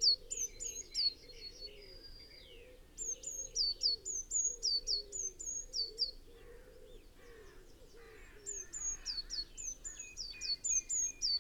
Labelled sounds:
Eurasian Blue Tit (Cyanistes caeruleus)
- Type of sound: call